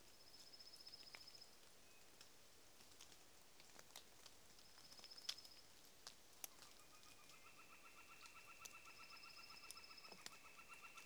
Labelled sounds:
Northern Goshawk (Accipiter gentilis)
- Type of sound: call